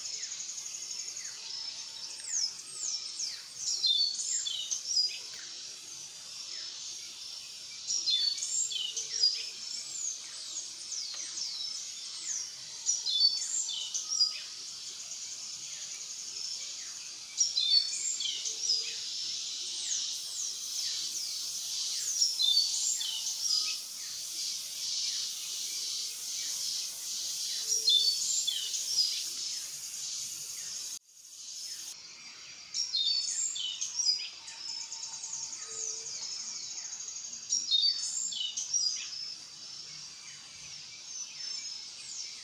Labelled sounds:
Orange-billed Nightingale-Thrush (Catharus aurantiirostris)
- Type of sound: song